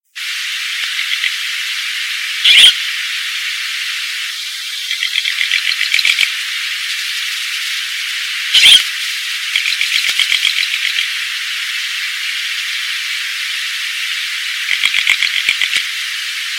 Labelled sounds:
Woodhouse's Scrub Jay (Aphelocoma woodhouseii)
- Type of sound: alarm call, call
- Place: Mt. Ord, Tonto National Forest, Maricopa County, Arizona, United States
- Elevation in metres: 1600
- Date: 2015-03-04 12:30
- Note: Amplification, low and high pass filters used in Audacity. Same individual as XC282859